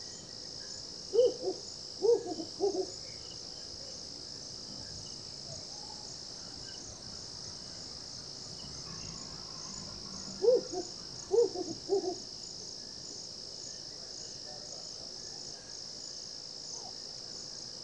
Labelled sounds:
African Wood Owl (Strix woodfordii)
- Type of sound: song
- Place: Victoria Falls, Hwange, Matabeleland North Province, Zimbabwe
- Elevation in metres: 950
- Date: 2022-11-24 20:00